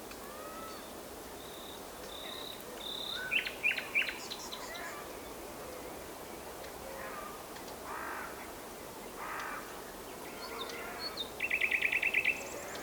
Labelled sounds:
Common Nightingale (Luscinia megarhynchos)
- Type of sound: song